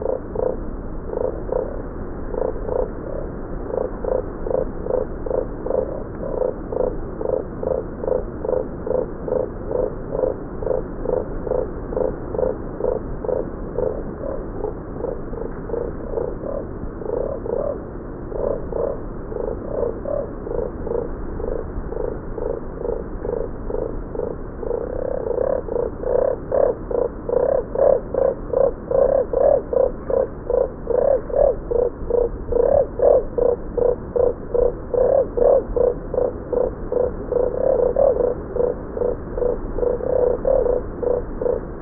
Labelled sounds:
Tanimbar Boobook (Ninox forbesi)
- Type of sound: song
- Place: Tanimbar, nr Kormomolin, Yamdena Island, Maluku, Indonesia
- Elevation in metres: 90
- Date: 2017-08-11 04:30